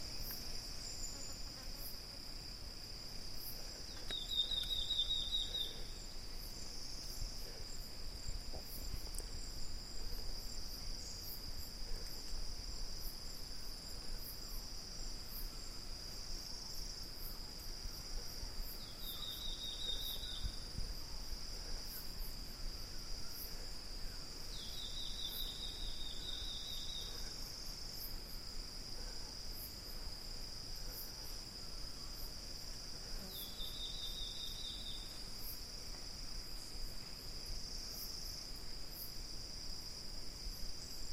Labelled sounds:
Morotai White-eye (Zosterops dehaani)
- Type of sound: song
- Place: East Morotai, Morotai Island, North Maluku, Indonesia
- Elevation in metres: 460
- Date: 2014-07-05 12:20